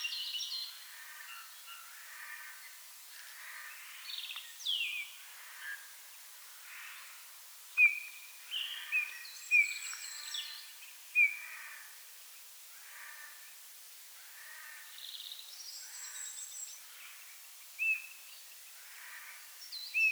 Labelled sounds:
Eurasian Bullfinch (Pyrrhula pyrrhula)